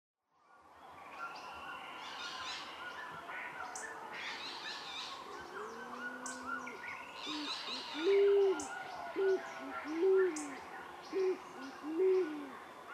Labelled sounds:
Scaled Pigeon (Patagioenas speciosa)
- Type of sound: song
- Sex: male
- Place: Sinop, Mato Grosso, Brazil
- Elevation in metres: 360
- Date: 2016-08-01 06:00